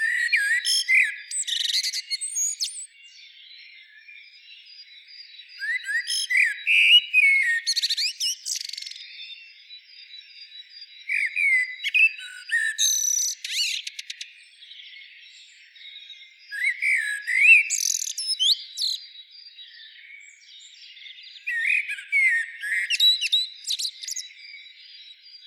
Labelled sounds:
Common Blackbird (Turdus merula)
- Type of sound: song